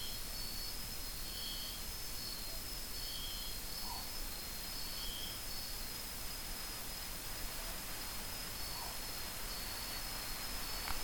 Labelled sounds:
Luzon Hawk-Owl (Ninox philippensis)
- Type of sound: call